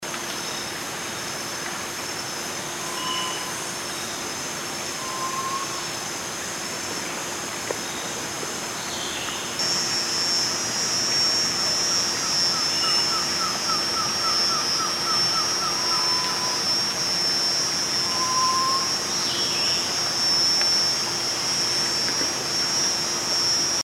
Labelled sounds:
White-throated Tinamou (Tinamus guttatus)
- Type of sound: song
- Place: Napo: Napo Galeras, Ecuador
- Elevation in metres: 1175
- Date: 2005-04-04 11:55